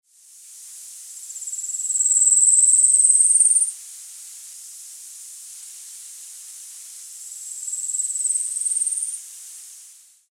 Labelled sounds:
Brown-capped Whitestart (Myioborus brunniceps)
- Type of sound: song
- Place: Calilegua, Jujuy, Argentina
- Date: 1996-08-04